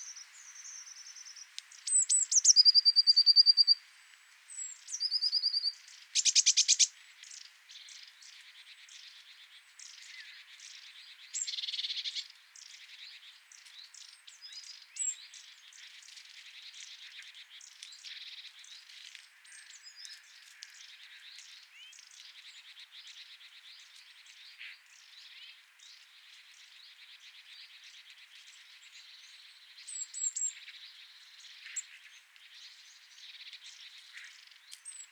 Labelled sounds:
Eurasian Blue Tit (Cyanistes caeruleus)